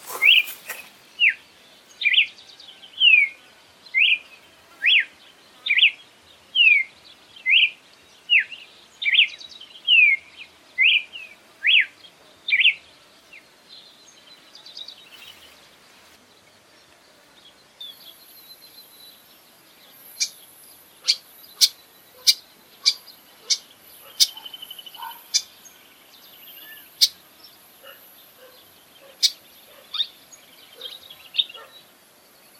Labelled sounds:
Red-crested Cardinal (Paroaria coronata)
- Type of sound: call, song
- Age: adult
- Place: Uruguaiana, Rio Grande do Sul, Brazil
- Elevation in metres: 60
- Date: 2021-11-02 13:22